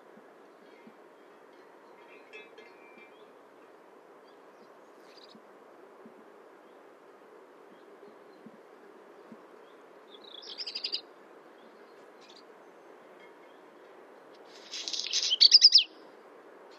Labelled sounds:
Black Redstart (Phoenicurus ochruros)
- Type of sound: song